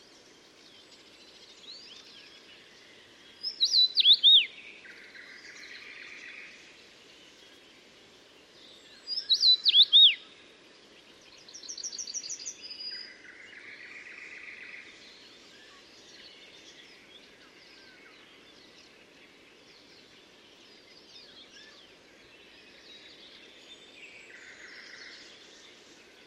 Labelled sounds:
Common Rosefinch (Carpodacus erythrinus)
- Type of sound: song